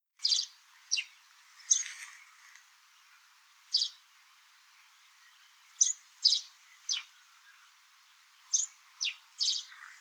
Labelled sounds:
Eurasian Tree Sparrow (Passer montanus)
- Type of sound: song
- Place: Westbroek, De Bilt, Utrecht, Netherlands
- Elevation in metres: 0
- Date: 2017-06-14 14:30